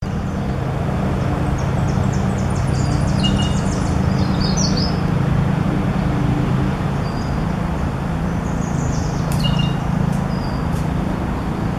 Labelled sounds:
Blue Jay (Cyanocitta cristata)
- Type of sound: call
- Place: Ohio (near Cleveland Heights), Cuyahoga County, Ohio, United States
- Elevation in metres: 280
- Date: 2018-05-17 09:00